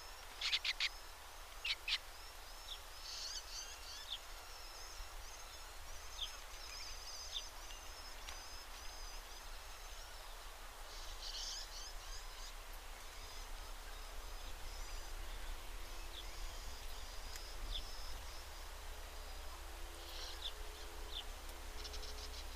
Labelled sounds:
Woodchat Shrike (Lanius senator)
- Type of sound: begging call